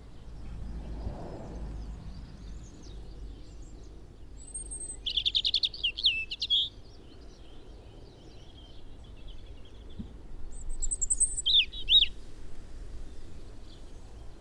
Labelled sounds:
European Robin (Erithacus rubecula)